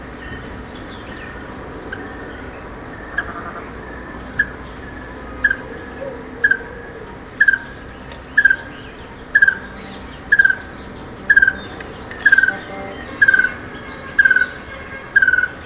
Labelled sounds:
Yellow-fronted Tinkerbird (Pogoniulus chrysoconus)
- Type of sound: song
- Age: adult
- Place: University Campus, Maiduguri, Borno, Nigeria
- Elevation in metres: 340
- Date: 2020-08-11 07:00
- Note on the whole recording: Residential backgarden with dense tree cover. Possibly more than one individual